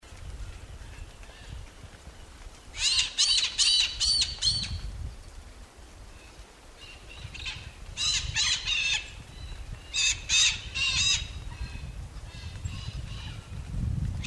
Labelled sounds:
Golden-plumed Parakeet (Leptosittaca branickii)
- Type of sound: call
- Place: Bosque Protector Cooperativa Jima, Gualaquiza, Morona Santiago, Ecuador
- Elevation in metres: 3000
- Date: 2013-04-14 17:30
- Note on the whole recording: Un grupo de al menos nueve individuos perchados a un costado de una carretera sobre un grupo de arboles de al menos 20 m en un bosque maduro bien conservado, este Bosque Protector alberga una población interezante y numerosa de esta especie